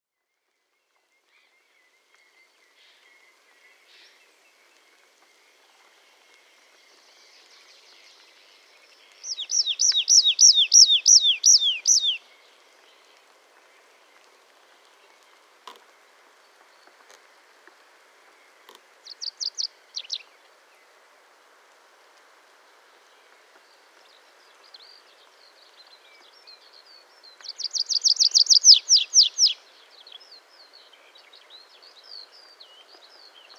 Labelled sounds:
Tree Pipit (Anthus trivialis)
- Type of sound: song
- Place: Sandemar, Sweden
- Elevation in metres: 10
- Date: 2022-05-07 08:00